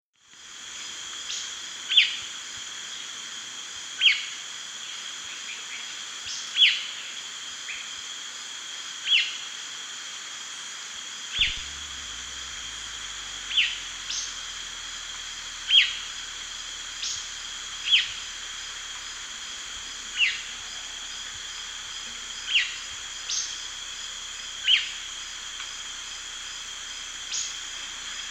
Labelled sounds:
White-bearded Manakin (Manacus manacus)
- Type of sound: call
- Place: Bellavista Reserve, Victoria, Caldas, Colombia
- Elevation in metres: 480
- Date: 2009-12-27 14:30
- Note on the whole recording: 70% ID certainty. Saw a female-plumaged Manakin but not sure if this was the bird vocalizing. Acadian Flycatcher in the background